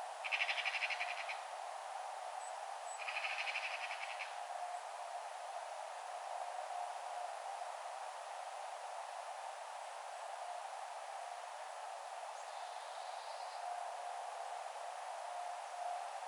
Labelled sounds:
Eurasian Magpie (Pica pica)
- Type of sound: call